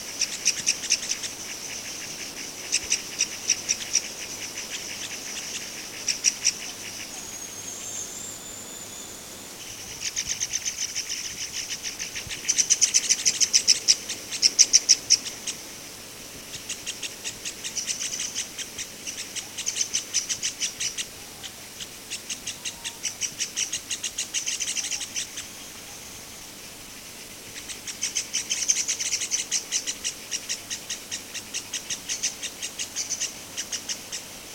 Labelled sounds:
Rufous Sibia (Heterophasia capistrata)
- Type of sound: call
- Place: Godawari, Lalitpur, Bagmati Province, Nepal
- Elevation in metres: 2400
- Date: 1987-01-18 11:50
- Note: A few birds in canopy, at edge of tall forest at 2350m